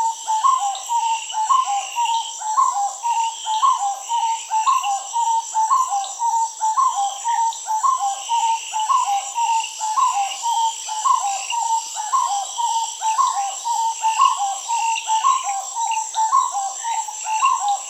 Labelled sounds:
Starred Wood Quail (Odontophorus stellatus)
- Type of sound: song